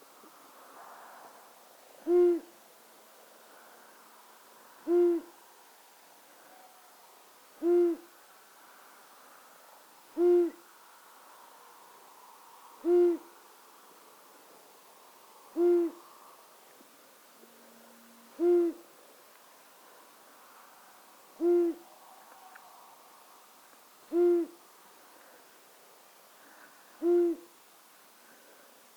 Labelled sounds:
Long-eared Owl (Asio otus)
- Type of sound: song